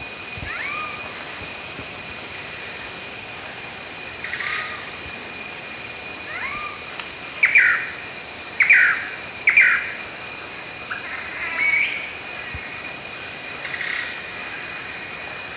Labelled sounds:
Blue-backed Manakin (Chiroxiphia pareola)
- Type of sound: song